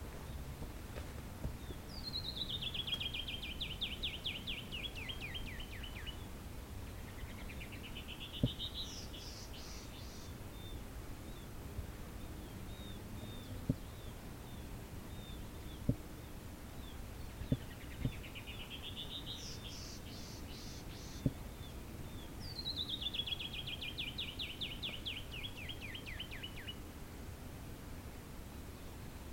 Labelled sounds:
Canyon Wren (Catherpes mexicanus)
- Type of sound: song
- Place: Finger Rock Pool, Pima County, Arizona, United States
- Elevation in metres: 1100
- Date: 2020-02-09 09:30